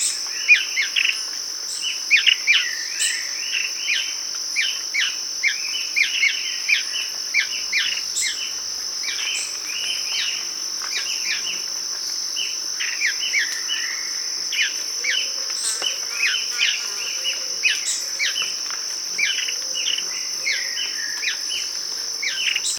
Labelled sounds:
Ferruginous Antbird (Drymophila ferruginea)
- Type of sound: call